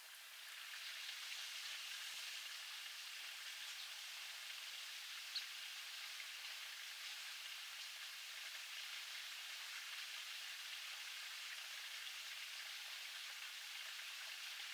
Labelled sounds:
Vermilion Flycatcher (Pyrocephalus obscurus)